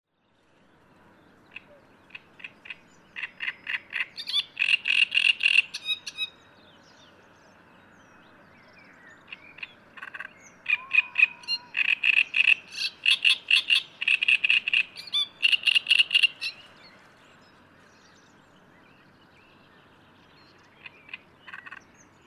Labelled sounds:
Great Reed Warbler (Acrocephalus arundinaceus)
- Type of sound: song
- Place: Siemianówka Reservoir, Podlaskie Voivodeship, Poland
- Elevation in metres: 140
- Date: 2017-06-09 19:30
- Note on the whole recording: habitat: reed bed